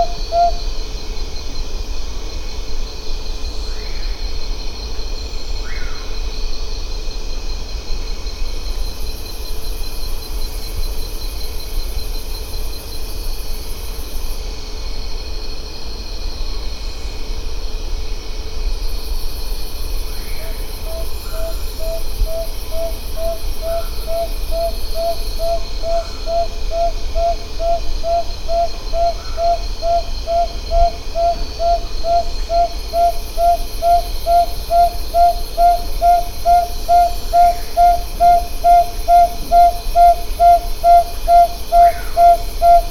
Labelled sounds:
Tawny-bellied Screech Owl (Megascops watsonii)
- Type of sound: song